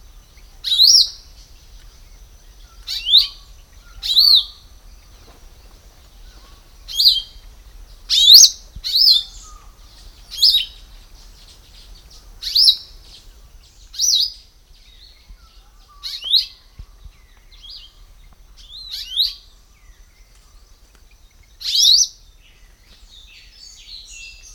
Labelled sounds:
Principe Seedeater (Crithagra rufobrunnea)
- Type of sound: call